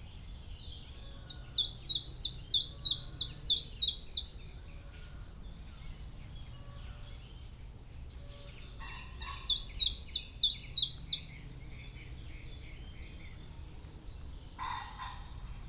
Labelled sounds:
Common Chiffchaff (Phylloscopus collybita)
- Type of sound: song